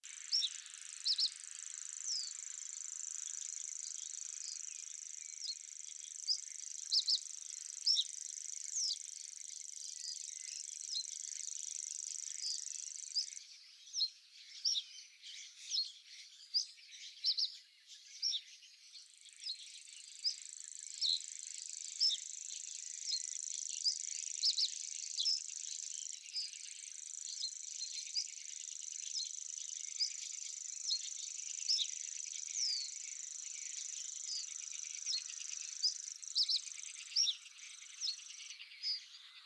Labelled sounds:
Common Grasshopper Warbler (Locustella naevia)
- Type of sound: song
- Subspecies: naevia
- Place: Neeracherried ZH, Switzerland
- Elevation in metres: 409
- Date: 2010-06-05 05:00